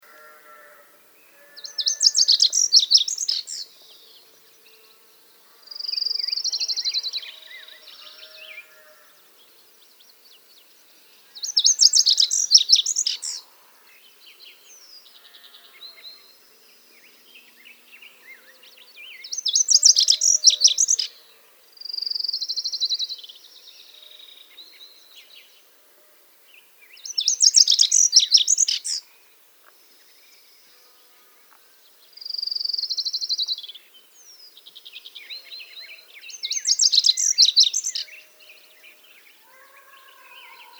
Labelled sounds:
Lazuli Bunting (Passerina amoena)
- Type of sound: song
- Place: Blue Ridge Rd, Solano County, California, United States
- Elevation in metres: 750
- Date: 2023-05-09 09:42